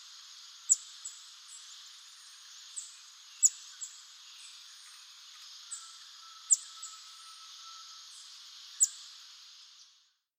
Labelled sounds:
Scarlet-browed Tanager (Heterospingus xanthopygius)
- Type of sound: call
- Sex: male
- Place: Rio Silanche, Pedro Vicente Maldonado, Pichincha, Ecuador
- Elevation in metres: 400
- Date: 2015-02-02 07:30